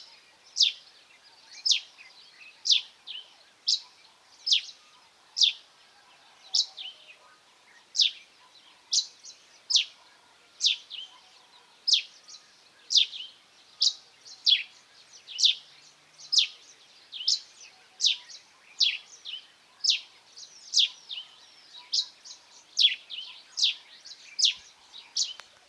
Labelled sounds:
Kenya Sparrow (Passer rufocinctus)
- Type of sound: call